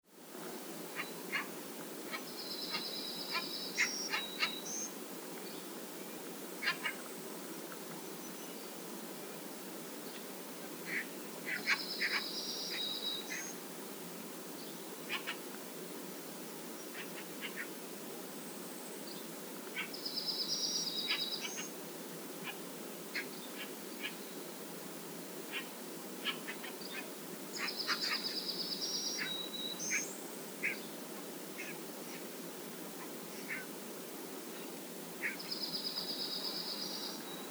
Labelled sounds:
Canada Jay (Perisoreus canadensis)
- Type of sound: begging call, call
- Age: juvenile
- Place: Forêt Montmorency, La Côte-de-Beaupré, Québec, Canada
- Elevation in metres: 700
- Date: 2016-06-11 06:39
- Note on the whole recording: Two adults followed by three juveniles calling softly from treetops. Habitat: mature coniferous forest, young mixed forest